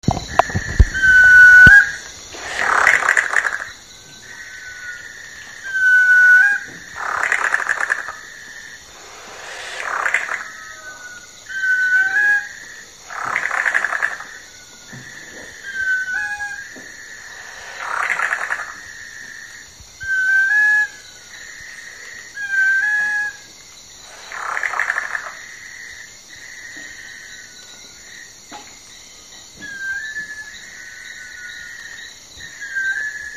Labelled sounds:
Sunbittern (Eurypyga helias)
- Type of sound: alarm call
- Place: Amacayaca NP, Amazonas, Colombia
- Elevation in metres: 100
- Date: 1997-10-30